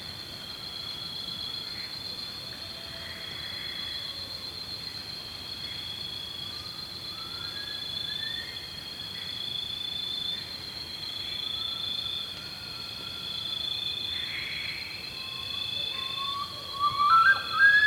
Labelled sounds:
Band-tailed Guan (Penelope argyrotis)
- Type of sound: song